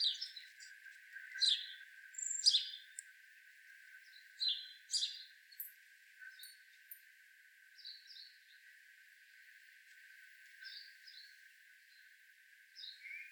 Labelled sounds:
Eurasian Tree Sparrow (Passer montanus)
- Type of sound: song